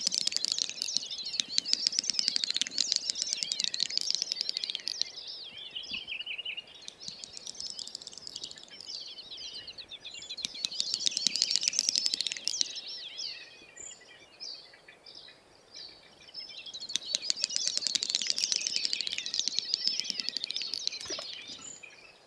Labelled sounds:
Great Snipe (Gallinago media)
- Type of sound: lekking display male